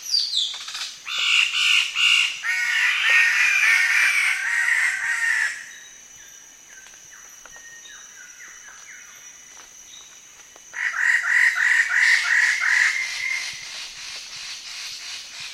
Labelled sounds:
Standardwing (Semioptera wallacii)